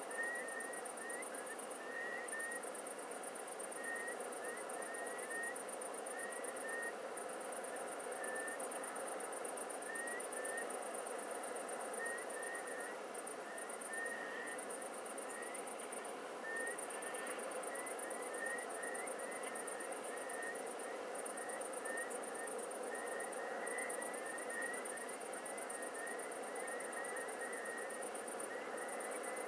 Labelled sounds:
Eurasian Curlew (Numenius arquata)
- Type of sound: nocturnal flight call